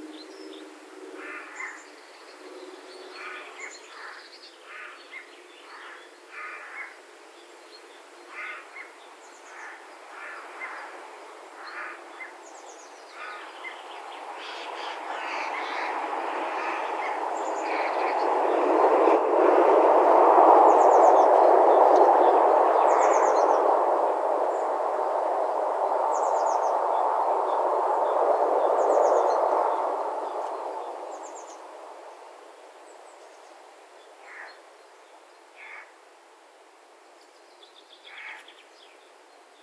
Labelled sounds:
Eurasian Jay (Garrulus glandarius)
- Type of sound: flight call